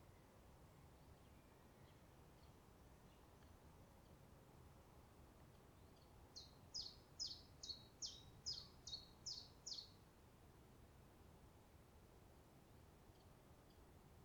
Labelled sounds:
Common Chiffchaff (Phylloscopus collybita)